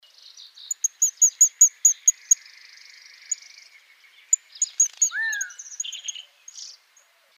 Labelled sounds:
Black-throated Sparrow (Amphispiza bilineata)
- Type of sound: call
- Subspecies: deserticola
- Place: Portal, Arizona, United States
- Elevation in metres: 1400
- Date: 2015-04-23 07:59